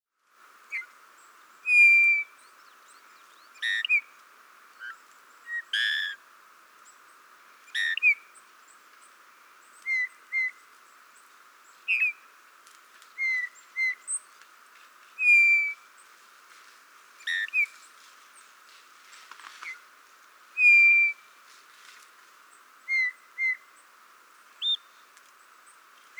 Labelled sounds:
Eurasian Bullfinch (Pyrrhula pyrrhula)
- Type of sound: song
- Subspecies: europaea
- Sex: male
- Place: St. Sigmund im Sellrain (near Sankt Sigmund im Sellrain), Innsbruck-Land, Tirol, Austria
- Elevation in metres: 1700
- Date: 2020-02-21 14:00